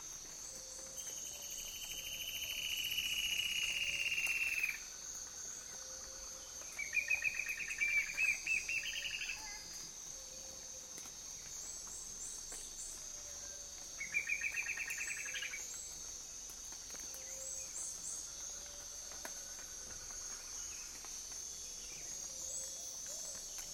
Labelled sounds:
Dusky Antbird (Cercomacroides tyrannina)
- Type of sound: song